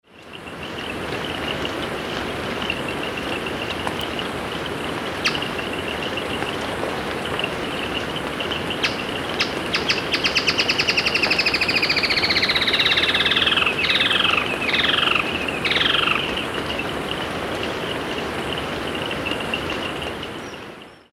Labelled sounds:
Ash-colored Tapaculo (Myornis senilis)
- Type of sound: song
- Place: Zamora-Chinchipe: e-slope Cerro Toledo, Ecuador
- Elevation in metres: 3120
- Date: 1996-02-23 06:15